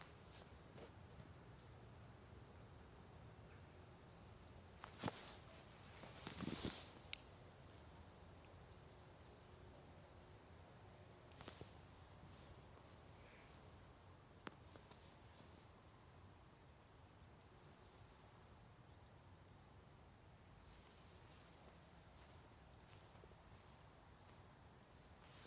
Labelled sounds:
Goldcrest (Regulus regulus)
- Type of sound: call
- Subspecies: regulus
- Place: Gmina Kęty (near Kęty), Powiat oświęcimski, Małopolskie, Poland
- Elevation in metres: 280
- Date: 2022-10-21 11:59
- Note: Moving around dead or dying Picea pungens trees in urban area